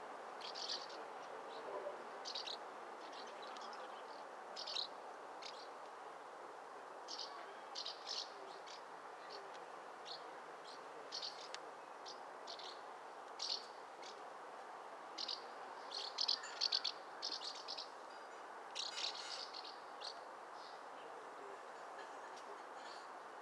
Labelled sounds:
Common House Martin (Delichon urbicum)
- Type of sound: flight call